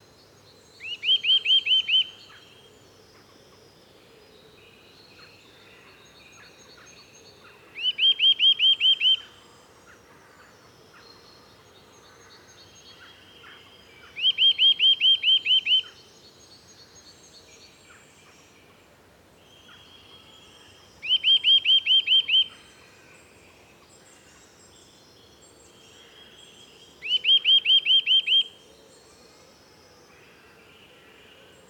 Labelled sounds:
Eurasian Nuthatch (Sitta europaea)
- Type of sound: song
- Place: Bolam, Northumberland, England, United Kingdom
- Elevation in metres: 130
- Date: 1997-03-22 06:00
- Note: whistled song, pee-pee-pee